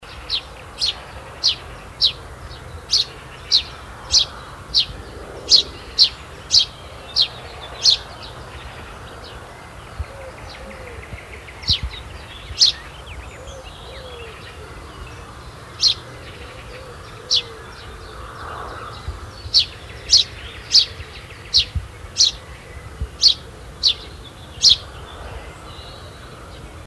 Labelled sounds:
Eurasian Tree Sparrow (Passer montanus)
- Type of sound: song
- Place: Køge Å, Denmark
- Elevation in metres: 20
- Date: 1998-05-29 04:45